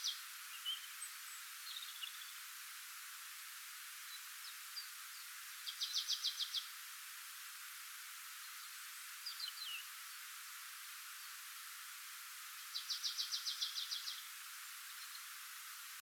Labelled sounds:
Marsh Tit (Poecile palustris)
- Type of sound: song